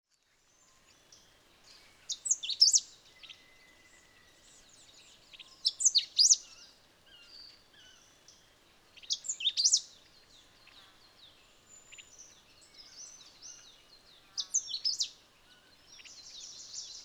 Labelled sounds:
Tytler's Leaf Warbler (Phylloscopus tytleri)
- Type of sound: song
- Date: 2019-04-20 5:56